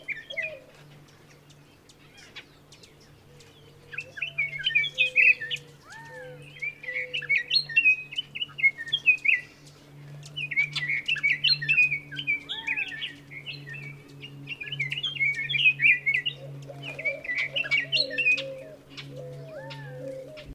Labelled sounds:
Scott's Oriole (Icterus parisorum)
- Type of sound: song